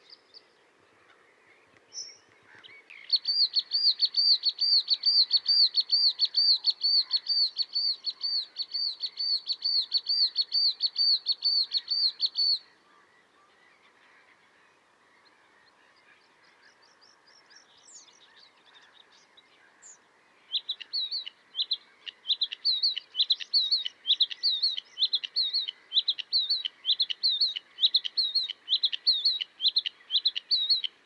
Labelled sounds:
Bluethroat (Luscinia svecica)
- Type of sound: song